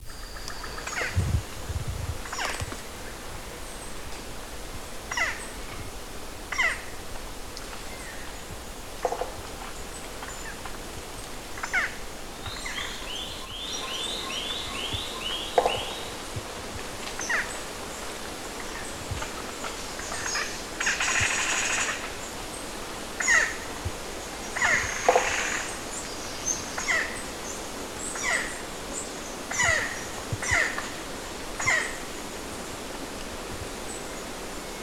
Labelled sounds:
Powerful Woodpecker (Campephilus pollens)
- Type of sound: call
- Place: San Isidro lodge, Napo, Ecuador
- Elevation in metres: 1800
- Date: 2006-02-12 16:30
- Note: ID certainty 100%. (Archiv. tape 191 side A track 31 seq. A)